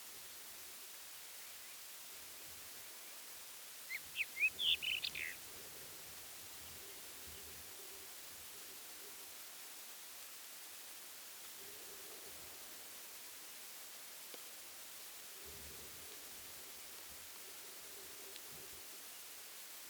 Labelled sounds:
Common Rock Thrush (Monticola saxatilis)